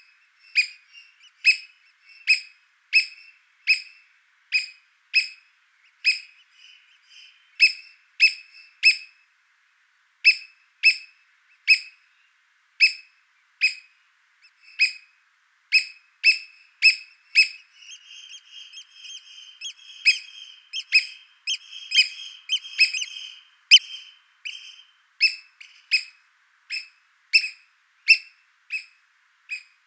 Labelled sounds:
Eurasian Oystercatcher (Haematopus ostralegus)